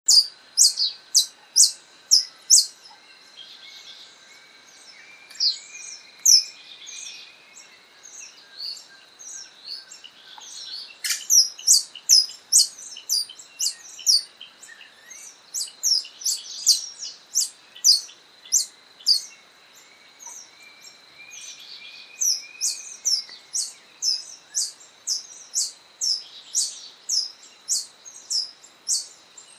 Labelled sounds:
Scale-throated Hermit (Phaethornis eurynome)
- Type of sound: song
- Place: Trilha dos Tucanos, Tapirai, São Paulo, Brazil
- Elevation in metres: 750
- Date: 2018-09-09 6:55